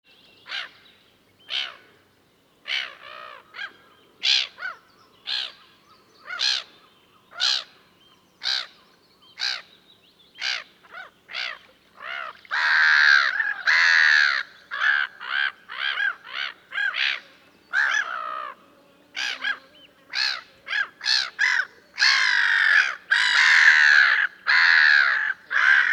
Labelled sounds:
Black-headed Gull (Chroicocephalus ridibundus)
- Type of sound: song
- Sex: female, male
- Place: Amperna, Brevik, Västergötland, Sweden
- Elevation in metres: 90
- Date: 2013-06-06 12:22
- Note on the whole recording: "Duet song" between the pair